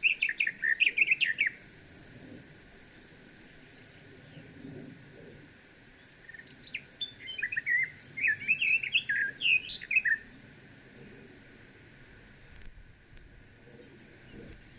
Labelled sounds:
Garden Warbler (Sylvia borin)
- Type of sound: song